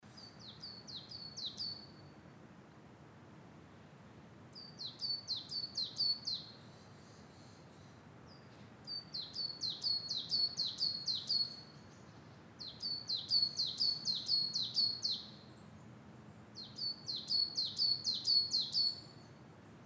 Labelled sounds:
Coal Tit (Periparus ater)
- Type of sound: song
- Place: Yoshino, Yoshino District, Nara-ken, Japan
- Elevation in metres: 600
- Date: 2017-11-30 08:30
- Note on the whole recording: Recorded on a forest path among big cedar trees in the mountain